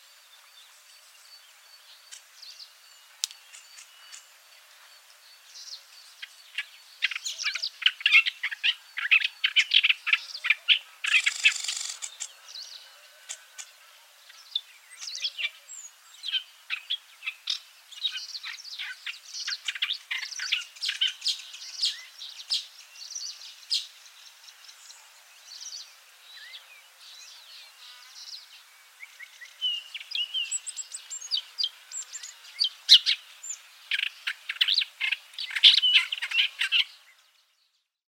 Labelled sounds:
Olive-tree Warbler (Hippolais olivetorum)
- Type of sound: song